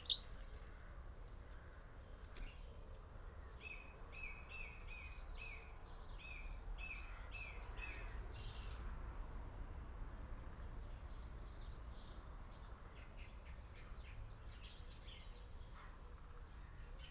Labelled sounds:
Dunnock (Prunella modularis)